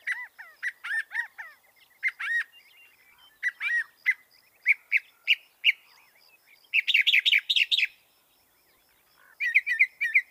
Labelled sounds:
Northern Mockingbird (Mimus polyglottos)
- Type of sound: song